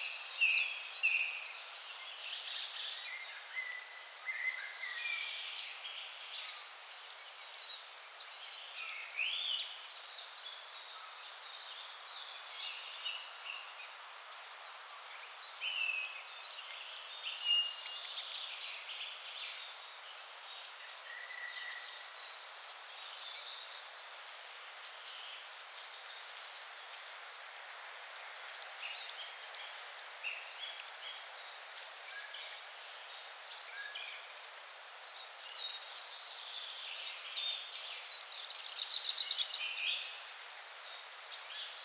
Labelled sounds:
Goldcrest (Regulus regulus)
- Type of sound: song